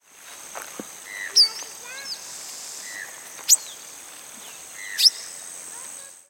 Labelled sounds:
Red-breasted Blackbird (Leistes militaris)
- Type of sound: call
- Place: Montsinéry-Tonnegrande, Rivière des Cascades, French Guiana
- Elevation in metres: 10
- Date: 2019-08-27 17:30